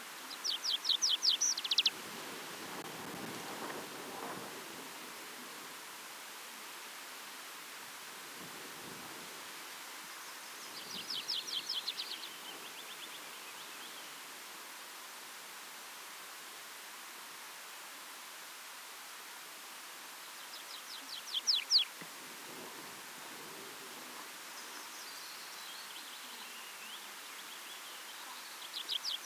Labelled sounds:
Tree Pipit (Anthus trivialis)